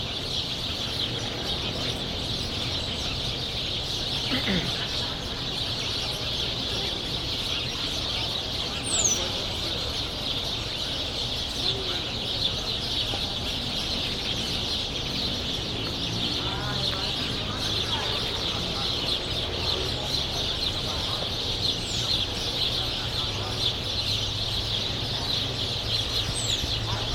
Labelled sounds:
House Sparrow (Passer domesticus)
- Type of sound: call
- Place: Aeroporto Leite Lopes, Ribeirão Preto, São Paulo, Brazil
- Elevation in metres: 550
- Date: 2016-11-09 19:10
- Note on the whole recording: Communal roost of sparrows, eared doves (silent) and cowbirds in trees planted in front of airport terminal